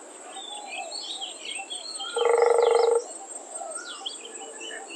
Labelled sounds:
Freckle-breasted Woodpecker (Dendrocopos analis)
- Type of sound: drumming
- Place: Ko Kret (near Tambon Ko Kret), Amphoe Pak Kret, Chang Wat Nonthaburi, Thailand
- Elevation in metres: 0
- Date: 2024-01-18 16:41